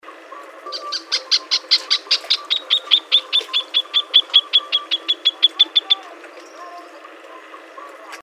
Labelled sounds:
Lesser Hornero (Furnarius minor)
- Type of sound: song
- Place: River Island opposite Iquitos, Loreto, Peru
- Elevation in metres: 100
- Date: 2009-12-30 07:20